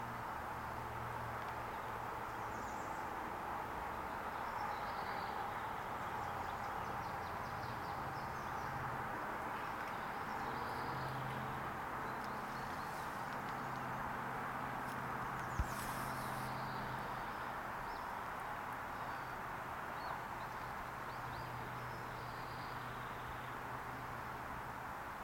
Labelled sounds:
American Redstart (Setophaga ruticilla)
- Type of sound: song
- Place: Yard, Croton, New York, United States
- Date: 2016-05-07 11:19